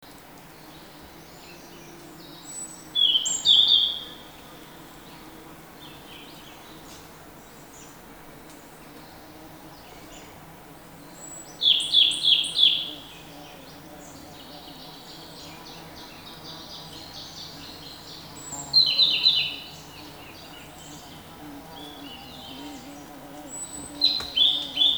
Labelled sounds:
European Robin (Erithacus rubecula)
- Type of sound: song
- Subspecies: superbus
- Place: Valle de Güímar (near La Orotava), Santa Cruz de Tenerife, Canary Islands, Spain
- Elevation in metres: 1800
- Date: 2003-03-27